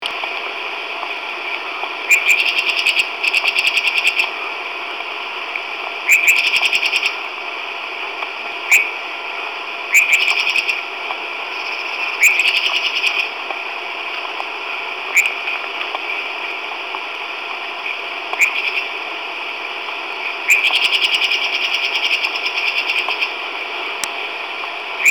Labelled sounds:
Streak-throated Barwing (Actinodura waldeni)
- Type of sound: call
- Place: Mindat, Chin State, Myanmar
- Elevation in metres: 2700
- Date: 2017-01-29 13:00